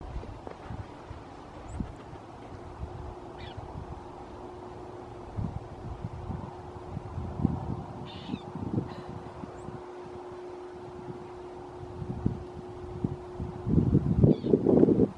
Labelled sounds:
Virginia Rail (Rallus limicola)
- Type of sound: call
- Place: Willow Bend NA (not open to Public), Loveland, Larimer County, Colorado, United States
- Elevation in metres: 1500
- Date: 2020-01-01 08:00